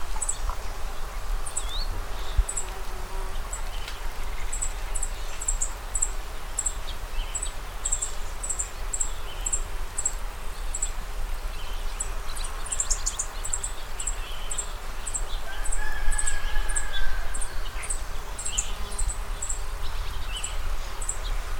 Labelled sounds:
Orange-crowned Warbler (Leiothlypis celata)
- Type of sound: juvenile Recorded on a Marantz PMD661 recorder using a Sennheiser ME66 microphone. playback-used:no